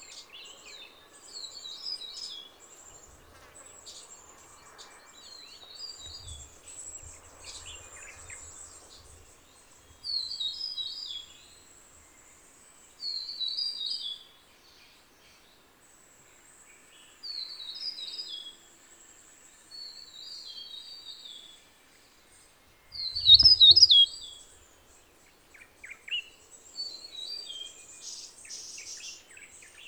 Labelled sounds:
Huet's Fulvetta (Alcippe hueti)